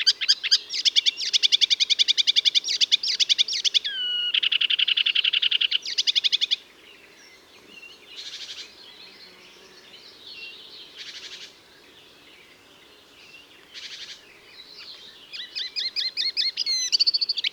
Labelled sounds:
Icterine Warbler (Hippolais icterina)
- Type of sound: song